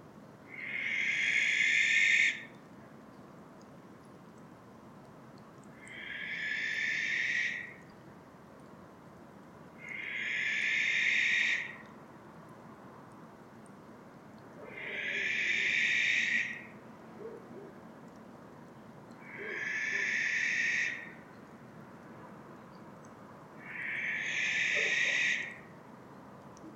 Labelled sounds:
Western Barn Owl (Tyto alba)
- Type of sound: nocturnal flight call